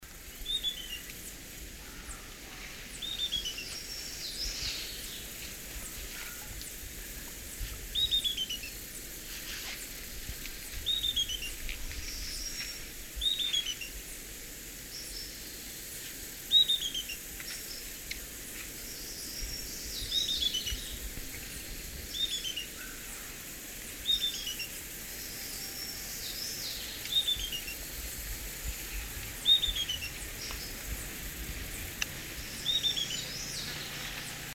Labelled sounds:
Scaled Antbird (Drymophila squamata)
- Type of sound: Song
- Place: Praia do Felix, Ubatuba, Sao Paulo, Brazil
- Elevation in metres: 2
- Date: 2004-02-15 11:33